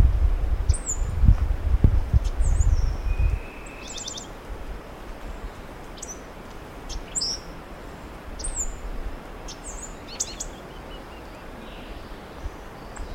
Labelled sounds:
Five-striped Sparrow (Amphispizopsis quinquestriata)
- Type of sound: song